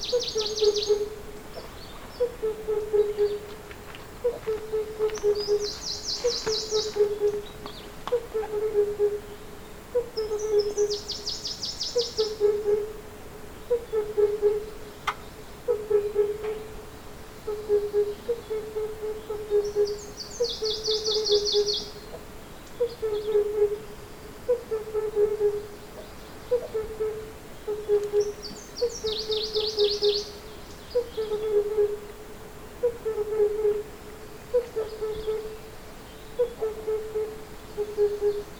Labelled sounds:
Himalayan Cuckoo (Cuculus saturatus)
- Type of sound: song